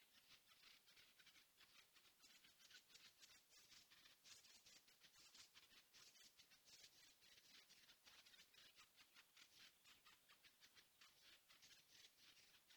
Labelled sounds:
Eurasian Reed Warbler (Acrocephalus scirpaceus)
- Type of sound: song